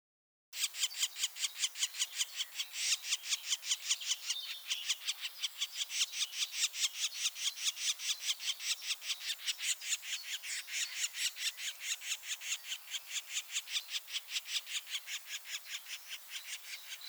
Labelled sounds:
Middle Spotted Woodpecker (Dendrocoptes medius)
- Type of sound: begging call
- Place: Barumer Moor, Peine, Niedersachsen, Germany
- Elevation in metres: 70
- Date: 2019-05-28 16:27
- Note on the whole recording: nearly fledged Woodpeckers in a nisting cave in an old big Willowtree. The adults feed in little intervals, specially maggots